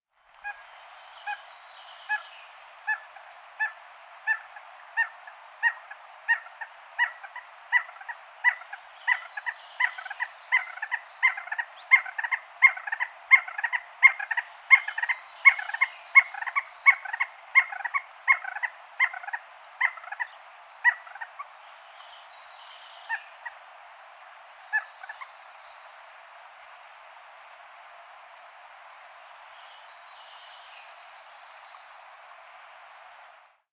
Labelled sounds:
Junin Tapaculo (Scytalopus gettyae)
- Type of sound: song 2
- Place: Apaya-Andamarca road, Junín, Peru
- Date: 2008-08-07 07:00
- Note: ID certainty 100%. (Archiv. tape 538 side A track 115 seq. A)